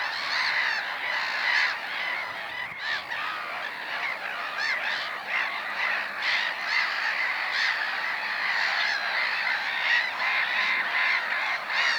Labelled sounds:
Gull at